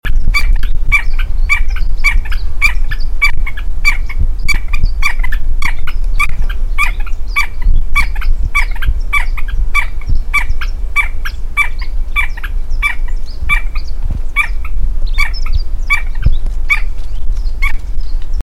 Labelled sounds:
Junin Tapaculo (Scytalopus gettyae)
- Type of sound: song
- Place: Apaya, Satipo Road, Junin, Peru
- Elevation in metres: 3100
- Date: 2006-10-08 11:00
- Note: Initially uploaded as "Satipo road form " of S.macropus. Typically near a stream